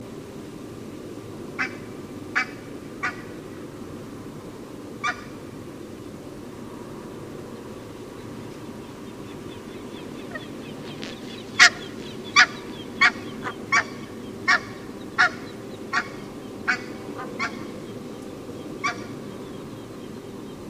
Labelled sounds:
Barnacle Goose (Branta leucopsis)
- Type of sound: call, nocturnal flight call
- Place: Driel, Overbetuwe, Gelderland, Netherlands
- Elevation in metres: 10
- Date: 2017-09-22 05:00